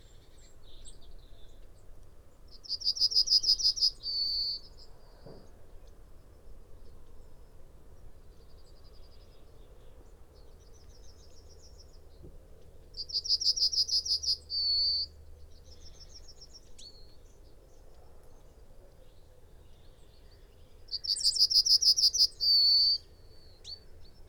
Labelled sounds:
Yellowhammer (Emberiza citrinella)
- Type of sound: song
- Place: Ryedale District (near West Lutton), North Yorkshire, England, United Kingdom
- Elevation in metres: 90
- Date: 2015-03-16 07:28